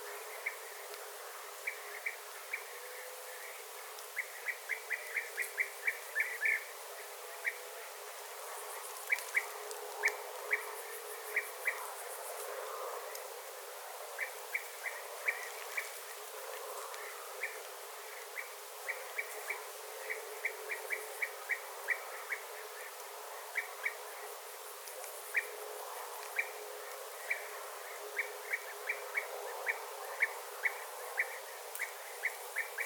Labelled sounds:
European Bee-eater (Merops apiaster)
- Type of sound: flight call